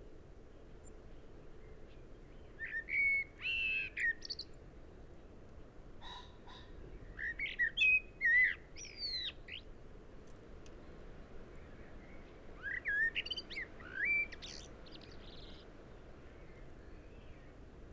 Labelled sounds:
Common Blackbird (Turdus merula)
- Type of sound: song